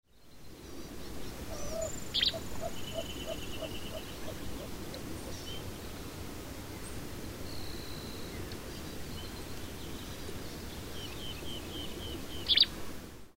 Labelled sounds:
American Grey Flycatcher (Empidonax wrightii)
- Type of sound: call
- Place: Deseret Land and Livestock Ranch, Rich County, Utah, United States
- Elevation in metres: 2100
- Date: 2013-06-01 09:10